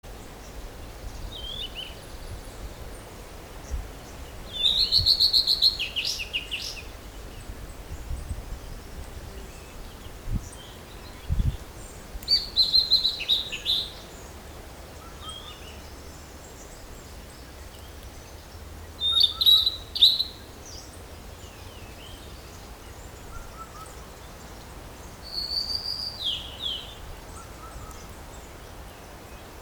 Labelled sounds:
Blue-and-white Flycatcher (Cyanoptila cyanomelana)
- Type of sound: song
- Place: Khasanskiy rayon, Primorskiy kray, Russian Federation
- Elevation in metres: 130
- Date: 2016-05-18 10:00